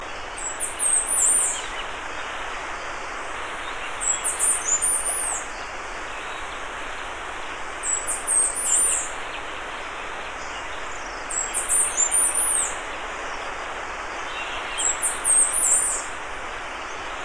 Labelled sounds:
Chestnut-capped Brushfinch (Arremon brunneinucha)
- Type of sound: song
- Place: Yacambu NP, Lara, Venezuela
- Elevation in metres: 1300
- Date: 1997-03-08 07:00
- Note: ID certainty 90%. (Archiv. tape 54 side A track 7 seq. A)